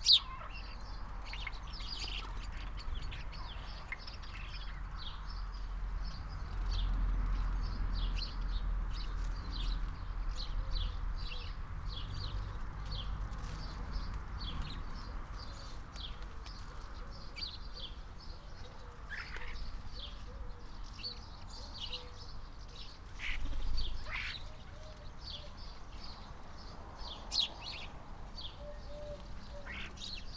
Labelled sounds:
Common Starling (Sturnus vulgaris)